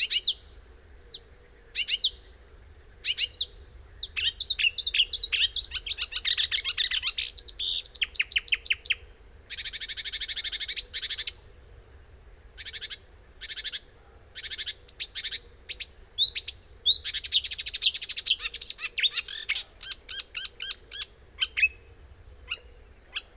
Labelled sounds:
Marsh Warbler (Acrocephalus palustris)
- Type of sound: song